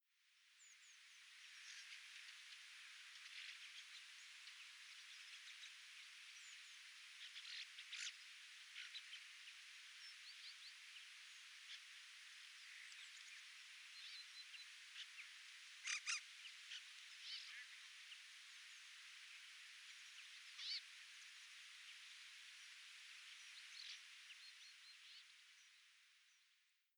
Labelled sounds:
Ring Ouzel (Turdus torquatus)
- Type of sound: flight call
- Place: Westenschouwen, Schouwen-Duiveland, Zeeland, Netherlands
- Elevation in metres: 10
- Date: 2021-10-23 09:56
- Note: Migrating birds